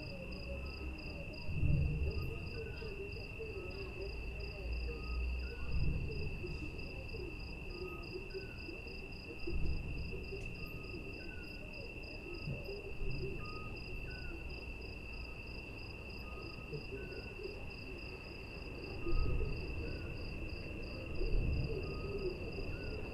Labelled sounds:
Eurasian Scops Owl (Otus scops)
- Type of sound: song